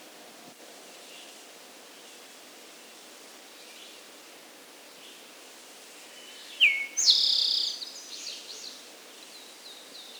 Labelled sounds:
Eastern Towhee (Pipilo erythrophthalmus)
- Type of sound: song
- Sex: male
- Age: adult
- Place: Sherman, Chautauqua County, New York, United States
- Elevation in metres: 500
- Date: 2002-05-26 07:00
- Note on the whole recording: Normalized to -3Db, High pass Filter used @ 250 hZ. Background Species: Canada Warbler, Swamp Sparrow